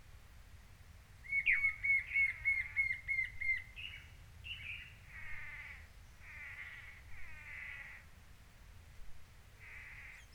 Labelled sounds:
White-shouldered Fire-eye (Pyriglena leucoptera)
- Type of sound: song